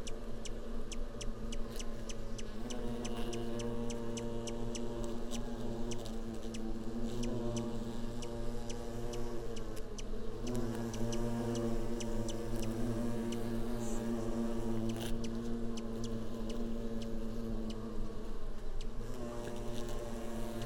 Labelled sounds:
Rufous Hummingbird (Selasphorus rufus)